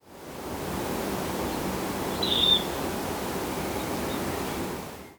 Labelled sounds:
Dunlin (Calidris alpina)
- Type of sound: nocturnal flight call
- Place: Santa Maria, Mato Santo Espírito(near Tavira), Tavira, Faro, Portugal
- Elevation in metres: 30
- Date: 2020-04-24 05:14